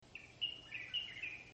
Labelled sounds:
Light-vented Bulbul (Pycnonotus sinensis)